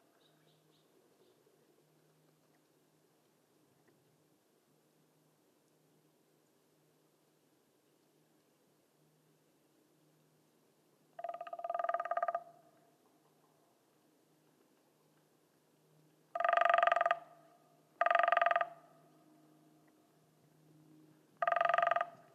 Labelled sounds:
Arizona Woodpecker (Leuconotopicus arizonae)
- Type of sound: drumming